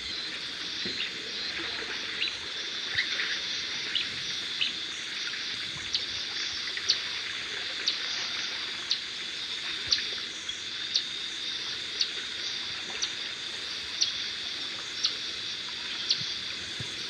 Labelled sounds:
Ladder-tailed Nightjar (Hydropsalis climacocerca)
- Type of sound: call, flight call
- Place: Igarapé Chandless-chá, Parque Estadual Chandless, Manuel Urbano, Acre, Brazil
- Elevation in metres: 220
- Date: 2008-02-20 18:40
- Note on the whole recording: DCB 606-7